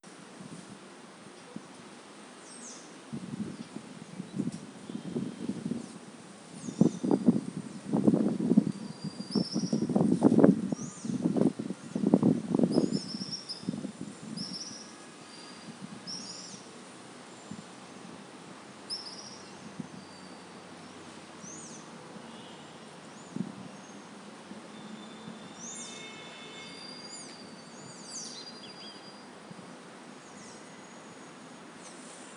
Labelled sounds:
Tropical Kingbird (Tyrannus melancholicus)
- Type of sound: song
- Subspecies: satrapa
- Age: adult
- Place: Res. Ducal, bou. Raúl Leoni, urb. Caurimare, mun. Baruta, Ccs, Miranda, Venezuela
- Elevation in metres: 900
- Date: 2020-02-27 15:53